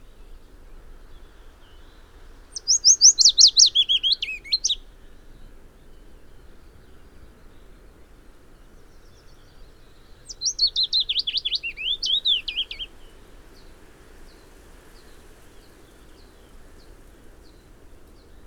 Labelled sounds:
Willow Warbler (Phylloscopus trochilus)
- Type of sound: song
- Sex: male
- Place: Ryedale District (near Helperthorpe), North Yorkshire, England, United Kingdom
- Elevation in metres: 80
- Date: 2011-05-29 06:32